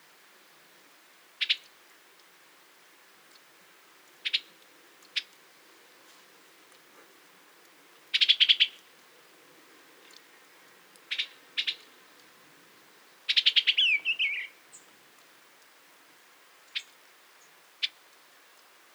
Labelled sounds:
Eastern Bluebird (Sialia sialis)
- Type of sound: call